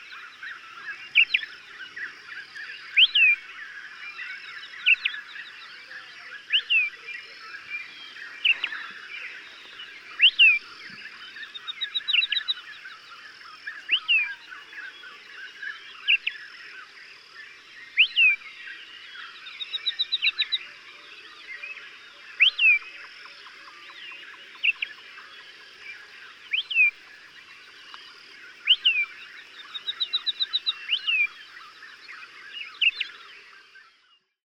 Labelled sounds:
Fülleborn's Longclaw (Macronyx fuelleborni)
- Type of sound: song